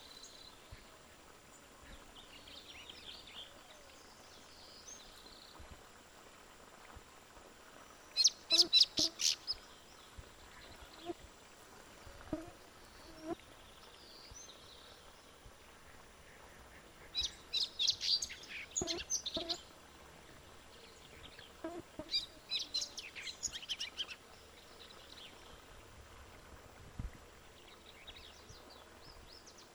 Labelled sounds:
Song Sparrow (Melospiza melodia)
- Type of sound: subsong